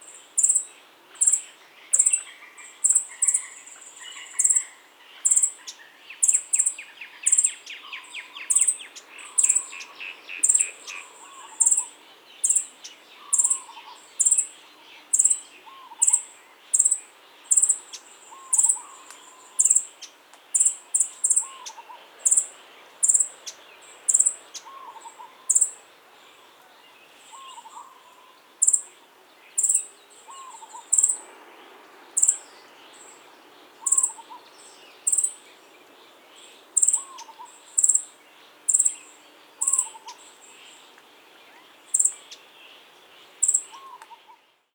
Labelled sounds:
Red Fody (Foudia madagascariensis)
- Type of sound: song